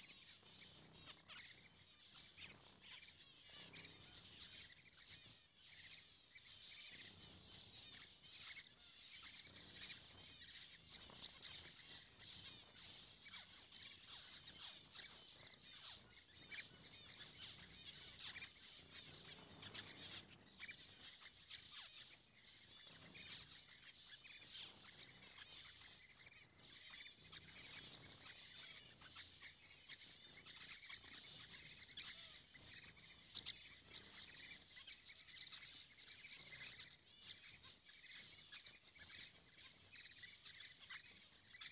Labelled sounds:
Painted Finch (Emblema pictum)